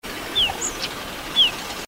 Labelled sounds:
Pied Bush Chat (Saxicola caprata)
- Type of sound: call
- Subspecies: bicolor
- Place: Jim Corbett National Park, Uttarkhand, India
- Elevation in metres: 600
- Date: 2011-03-05
- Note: One of a pair calling in the grasslands around Dhikala